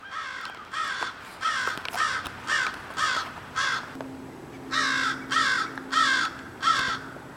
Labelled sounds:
American Crow (Corvus brachyrhynchos)
- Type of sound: call, flight call
- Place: Massachusetts (near Concord), Middlesex County, Massachusetts, United States
- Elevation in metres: 50
- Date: 2017-01-20 9:00